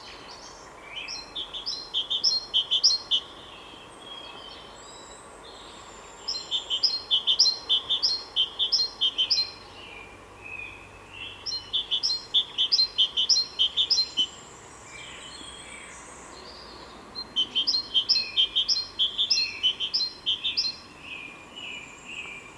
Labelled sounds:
Great Tit (Parus major)
- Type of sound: song
- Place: Genêts, Manche, Normandie, France
- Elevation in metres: 0
- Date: 2022-01-12 17:30